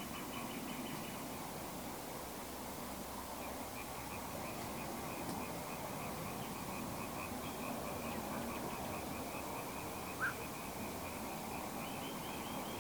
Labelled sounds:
Black-crowned Night Heron (Nycticorax nycticorax)
- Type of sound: nocturnal flight call